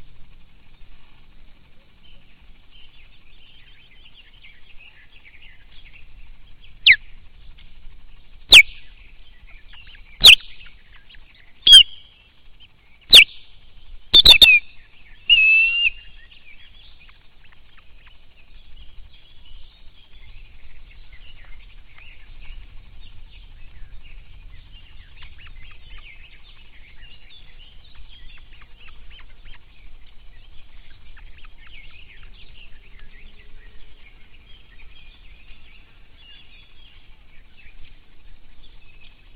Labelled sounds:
Western Osprey (Pandion haliaetus)
- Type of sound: alarm call